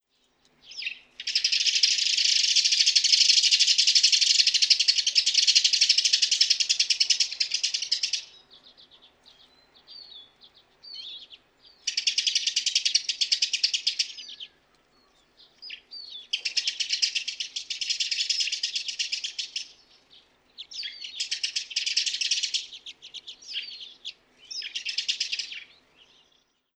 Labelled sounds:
Eurasian Tree Sparrow (Passer montanus)
- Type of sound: alarm call
- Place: Umeå stad, Västerbottens län, Sweden
- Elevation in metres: 10
- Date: 2022-02-25 12:00